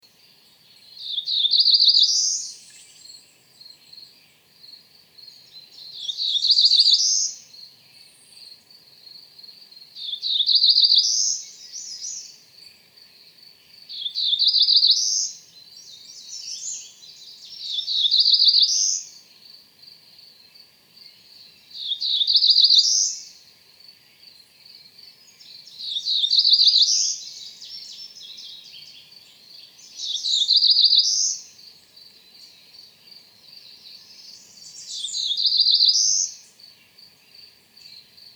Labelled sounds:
Cerulean Warbler (Setophaga cerulea)
- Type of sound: song
- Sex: male
- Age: adult
- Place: Skinner State Park (near Hadley), Hampshire County, Massachusetts, United States
- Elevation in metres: 280
- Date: 2020-06-02 08:30